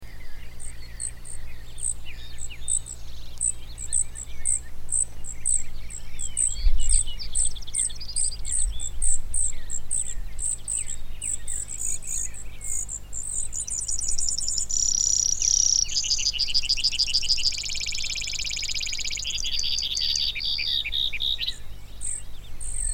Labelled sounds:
Brewer's Sparrow (Spizella breweri)
- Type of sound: song
- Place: Plateau N of Paradox Valley, Montrose County, Colorado, United States
- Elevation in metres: 1900
- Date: 2014-05-23 05:10
- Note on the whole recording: Dawn songs, given from vast stand of sagebrush